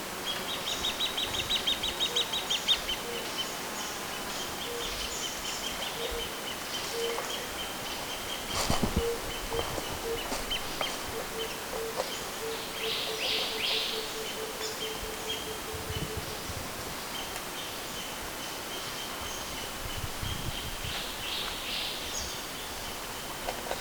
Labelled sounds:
Crowned Hornbill (Lophoceros alboterminatus)
- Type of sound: call
- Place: Nyamigado camp (and day trips from here), Mafwemiro forest, Mpwapwa, Dodoma Region, Tanzania
- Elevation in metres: 1990
- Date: 2019-06-15 13:34